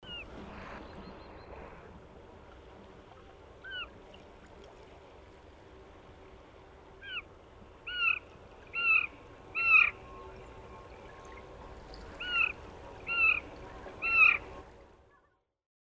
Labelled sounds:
Horned Grebe (Podiceps auritus)
- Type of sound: call
- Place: Stange, Hedmark, Norway
- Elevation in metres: 150
- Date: 2013-10-07 16:00